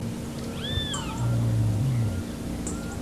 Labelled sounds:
Greater Rhea (Rhea americana)
- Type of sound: call
- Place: Chapada dos Guimaraes, Mato Grosso, Brazil
- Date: 2005-07-20 07:00
- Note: ID certainty 95%. (Archiv. tape 371 side B track 31 seq. B)